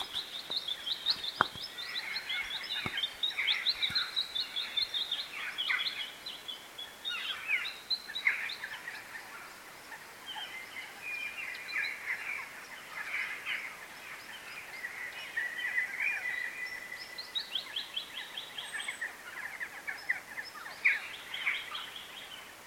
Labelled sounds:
Western Rock Nuthatch (Sitta neumayer)
- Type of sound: song
- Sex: male
- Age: adult
- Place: Messenia, Peloponnese Region, Decentralized Administration of Peloponnese, Western Greece and the Ionian, Greece
- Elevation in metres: 1700
- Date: 2022-06-12 09:00
- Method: in the hand